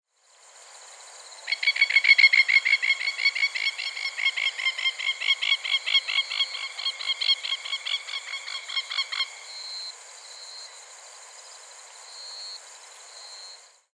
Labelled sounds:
Masked Lapwing (Vanellus miles)
- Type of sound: call
- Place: Nuga Nuga National Park, Queensland, Australia
- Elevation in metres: 280
- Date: 2022-01-30 07:30